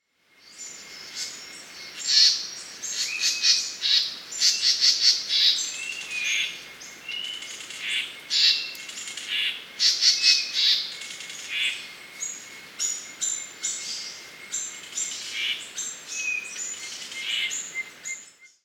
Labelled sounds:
Black Monarch (Symposiachrus axillaris)
- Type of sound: call
- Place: near Kumul Lodge, Enga province, Papua New Guinea
- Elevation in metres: 2400
- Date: 2012-07-24 09:00